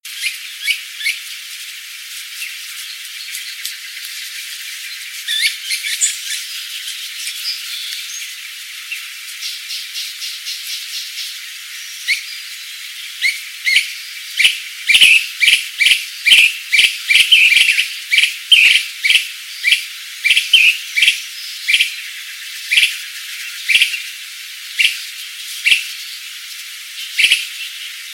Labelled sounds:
Nutting's Flycatcher (Myiarchus nuttingi)
- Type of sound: call
- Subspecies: inquietus
- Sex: male
- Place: Sandy Wash, Bill Williams River National Wildlife Refuge, Mohave County, Arizona, United States
- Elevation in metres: 150
- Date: 2015-06-23 06:00
- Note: Same individual as XC278014. Pair seen, male having territorial disputes with Brown-crested and Ash-throated Flycatchers. Amplification, low and high-pass filters used in Audacity. Probably same individual as XC278008, XC278009, XC278010, and XC278011 (same area as these detections on 15 June, likely a pair defending a territory)